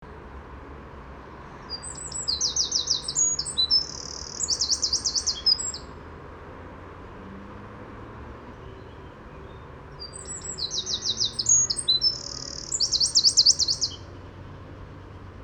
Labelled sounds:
Eurasian Wren (Troglodytes troglodytes)
- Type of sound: song
- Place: Paris, Paris, Île-de-France, France
- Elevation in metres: 50
- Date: 2013-06-14 07:00
- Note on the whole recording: individu 2